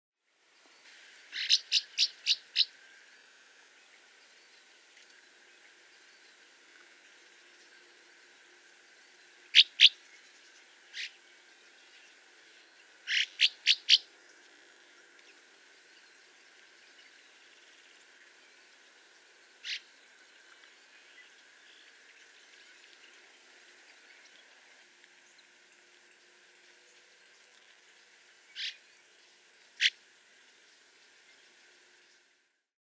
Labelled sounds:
Northern Rough-winged Swallow (Stelgidopteryx serripennis)
- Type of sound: flight call
- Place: Vendel Road, Salton Sea NWR, Brawley, Imperial County, California, United States
- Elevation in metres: -70
- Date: 2013-03-13 09:58